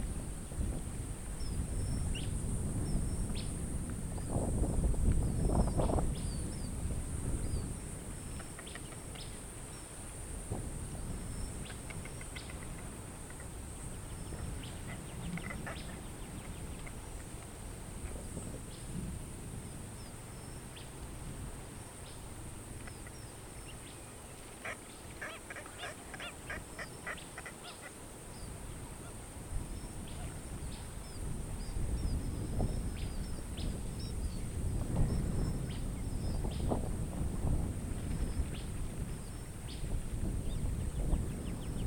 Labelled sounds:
Little Black Cormorant (Phalacrocorax sulcirostris)
- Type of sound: call